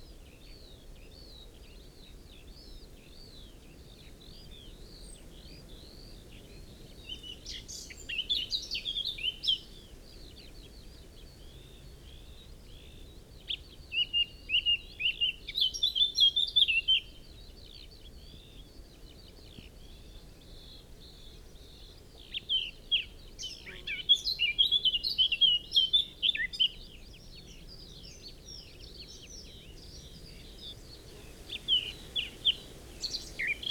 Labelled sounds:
Eurasian Blackcap (Sylvia atricapilla)
- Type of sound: song